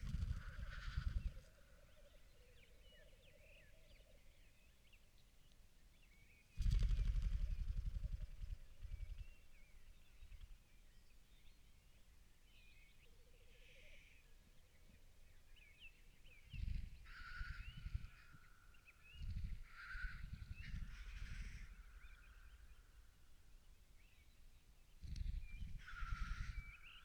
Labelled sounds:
Black Grouse (Lyrurus tetrix)